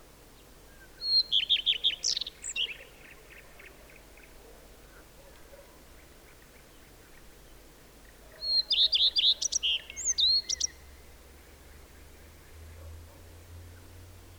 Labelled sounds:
Common Redstart (Phoenicurus phoenicurus)
- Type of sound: song